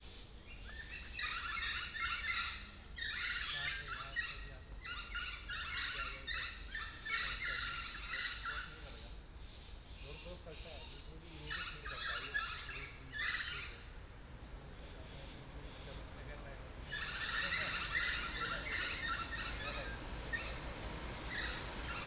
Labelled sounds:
Great Slaty Woodpecker (Mulleripicus pulverulentus)
- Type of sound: call
- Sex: female, male
- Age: adult, juvenile
- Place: Kala Dhungi Range, Nainital, Uttarakhand, India
- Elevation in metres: 550
- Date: 2019-11-24 08:40